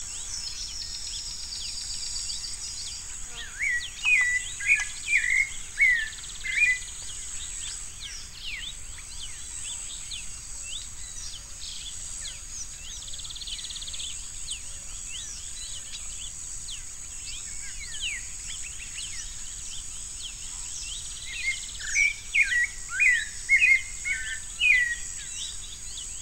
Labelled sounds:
Spectacled Thrush (Turdus nudigenis)
- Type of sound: song
- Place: Boca de Macareo, Delta Amac, Venezuela
- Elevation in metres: 20
- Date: 2003-08-03 17:00
- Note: ID certainty 90%. (Archiv. tape 175 side B track 16 seq. A)